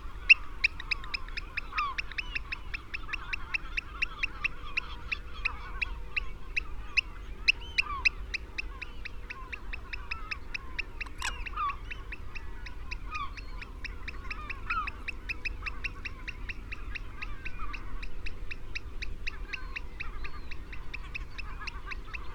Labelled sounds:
Eurasian Oystercatcher (Haematopus ostralegus)